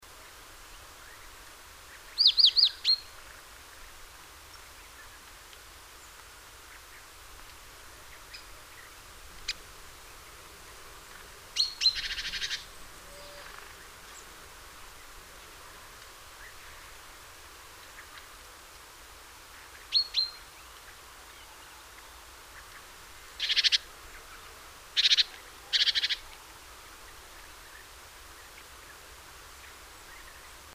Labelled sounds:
Great Tit (Parus major)
- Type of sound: call
- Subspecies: major
- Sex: male
- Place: Dąbrówka (near Kuligów), Wołomin County, Mazowieckie, Poland
- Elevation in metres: 80
- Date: 2012-11-18 15:00
- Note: Call mimicking the Chiffchaff and Chaffinch